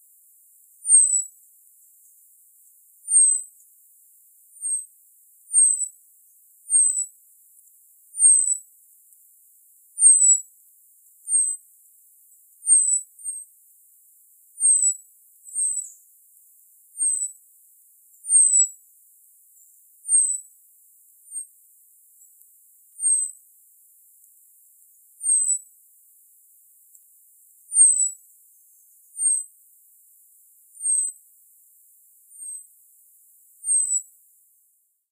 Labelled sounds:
European Robin (Erithacus rubecula)
- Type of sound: call